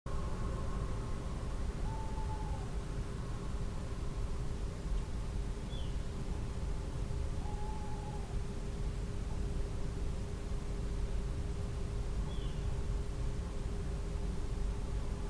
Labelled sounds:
Little Ringed Plover (Charadrius dubius)
- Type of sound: nocturnal flight call
- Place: Ternate (near Pacit), Provincia di Varese, Lombardia, Italy
- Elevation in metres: 300
- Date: 2017-03-21 01:18
- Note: Not filtered